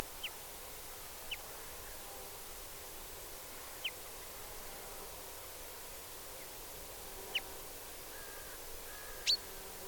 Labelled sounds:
Common Chaffinch (Fringilla coelebs)
- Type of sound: flight call
- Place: Philippeville, Namur, Wallonie, Belgium
- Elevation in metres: 280
- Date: 2020-09-06 08:40